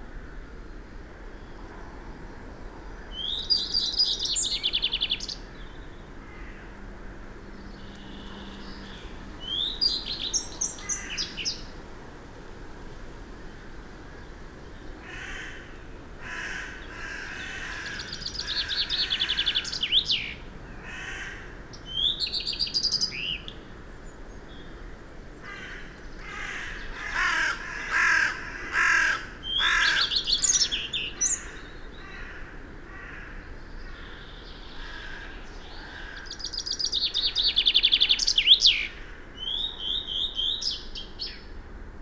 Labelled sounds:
Common Redstart (Phoenicurus phoenicurus)
- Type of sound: song